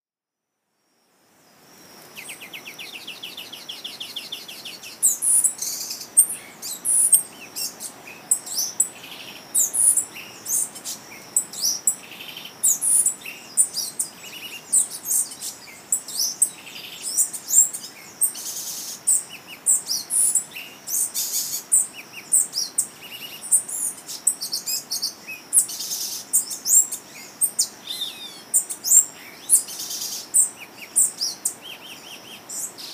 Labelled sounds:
Violaceous Euphonia (Euphonia violacea)
- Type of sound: song
- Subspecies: aurantiicollis
- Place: Guarau, Peruibe, Sao Paulo, Brazil
- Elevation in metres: 135
- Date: 2021-09-14 07:34